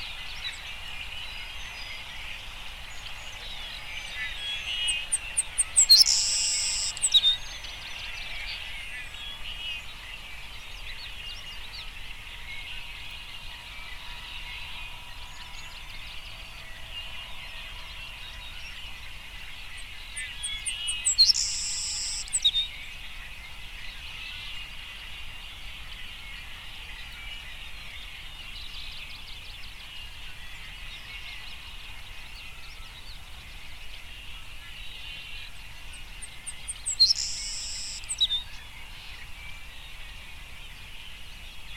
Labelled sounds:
Savannah Sparrow (Passerculus sandwichensis)